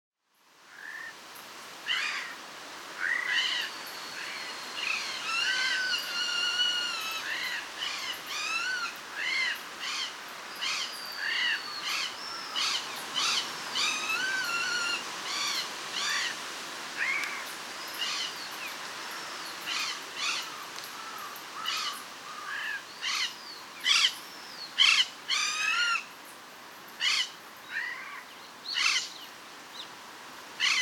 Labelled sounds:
Lidth's Jay (Garrulus lidthi)
- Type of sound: call
- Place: Amami National forest, north part of Amami, Japan
- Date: 2015-05-30 13:00